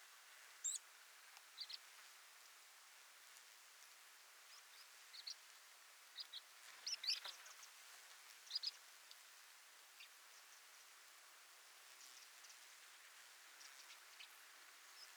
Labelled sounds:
European Rock Pipit (Anthus petrosus)